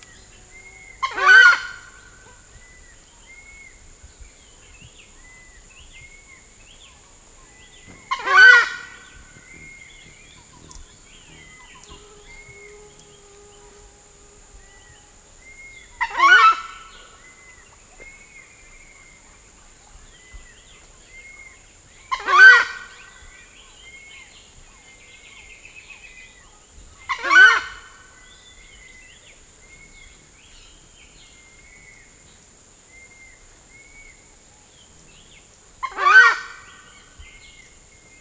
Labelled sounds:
Southern Screamer (Chauna torquata)
- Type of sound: call
- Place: Noel Kempff Mercado National Park, Flor de Oro, Bolivia
- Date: 2002-12-05 07:40
- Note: Perch height 5 m. Distance to mike: 80 m. series of loud calls. Habitat: Evergreen lowland forest, Cocha side: marshy areas fringing ox-bow lakes. Ref: NKM13A220